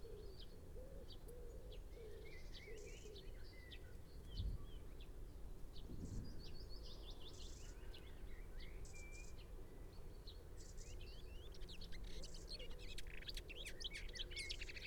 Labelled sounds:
Lesser Whitethroat (Curruca curruca)
- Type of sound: song